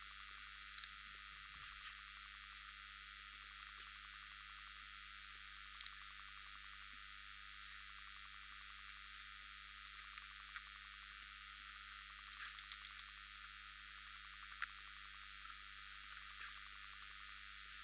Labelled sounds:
Dodecanese Bright Bush-cricket (Poecilimon deplanatus)
- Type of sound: calling song